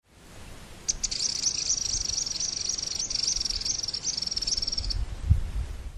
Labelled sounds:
Sooty Tyrannulet (Serpophaga nigricans)
- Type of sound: song
- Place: Banhado do Maçarico region, Rio Grande, Rio Grande do Sul, Brazil
- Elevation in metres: 2
- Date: 2011-06-06 07:15
- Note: After playback; pair in bullrush